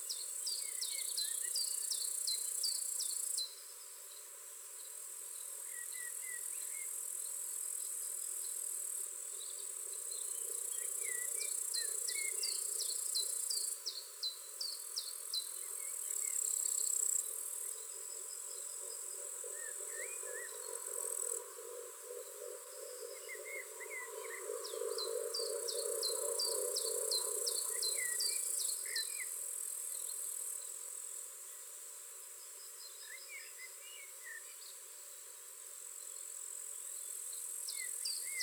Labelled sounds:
Common Chiffchaff (Phylloscopus collybita)